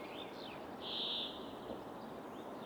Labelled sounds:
Brambling (Fringilla montifringilla)
- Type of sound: song
- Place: Tartu, Tartu City, Tartu County, Estonia
- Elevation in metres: 40
- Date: 2023-05-03 09:08